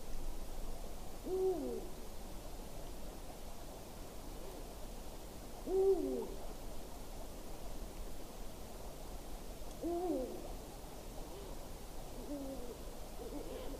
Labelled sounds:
Eurasian Eagle-Owl (Bubo bubo)